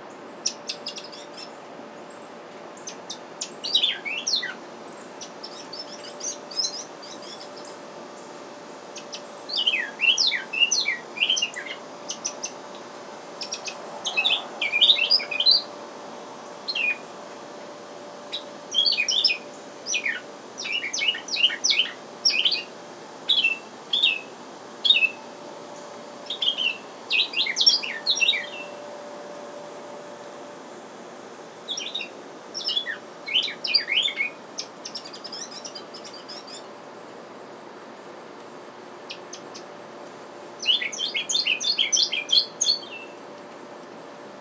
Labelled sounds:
Carolina Wren (Thryothorus ludovicianus)
- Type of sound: song